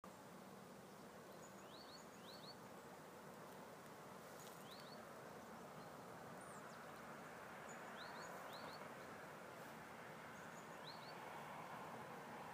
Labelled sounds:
Great Tit (Parus major)
- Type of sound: song
- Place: Sestri Levante, Città Metropolitana di Genova, Liguria, Italy
- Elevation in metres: 40
- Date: 2016-01-23 10:30